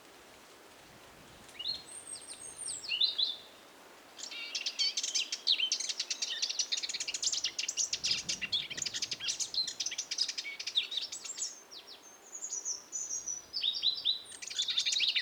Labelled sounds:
Eastern Subalpine Warbler (Curruca cantillans)
- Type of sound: song